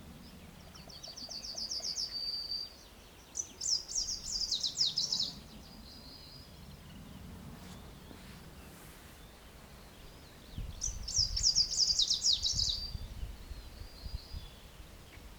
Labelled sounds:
Greenish Warbler (Phylloscopus trochiloides)
- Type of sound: song